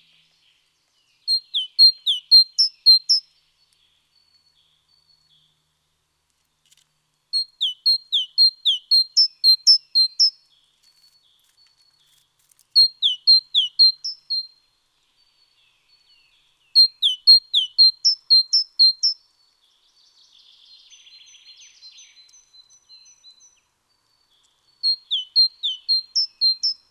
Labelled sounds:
Great Tit (Parus major)
- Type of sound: song